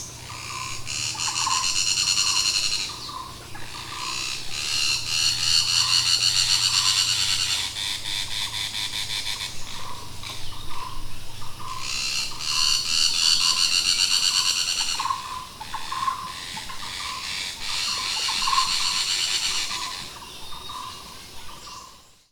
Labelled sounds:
Fire-tufted Barbet (Psilopogon pyrolophus)
- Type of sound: song
- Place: Fraser's Hill, Pahang, Malaysia
- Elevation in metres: 1300
- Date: 2014-08-27 13:00
- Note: Foraging party of 3 birds